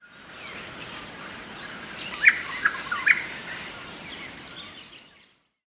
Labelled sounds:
Regent Honeyeater (Anthochaera phrygia)
- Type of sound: song
- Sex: male
- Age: adult
- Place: Neranie Rd, Myall Lakes National Park, New South Wales, Australia
- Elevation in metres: 10
- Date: 2019-07-17 08:30
- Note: Typical 3-syllable song phrase of Blue Mountains-Hunter birds. Winter flock of 12+ Regent Honeyeaters present here for a few weeks, frequently interacting and feeding in flowering swamp mahogany (Eucalyptus robusta). Several very vocal males. Track edited to reduce background noise